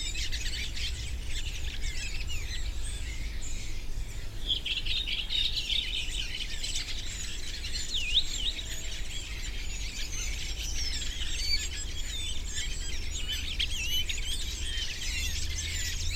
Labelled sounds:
Redwing (Turdus iliacus)
- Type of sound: call